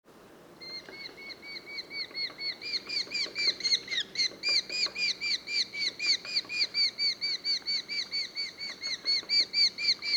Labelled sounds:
Eurasian Hobby (Falco subbuteo)
- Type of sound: begging call
- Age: juvenile
- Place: Enebågsudden, Brevik, Västergötland, Sweden
- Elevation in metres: 90
- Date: 2013-08-05 19:30